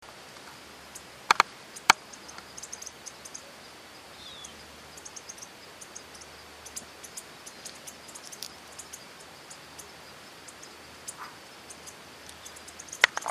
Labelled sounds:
Shrike-like Tanager (Neothraupis fasciata)
- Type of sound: call, song
- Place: Reserva Biologica da Contagem, DF, Brazil
- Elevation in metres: 2100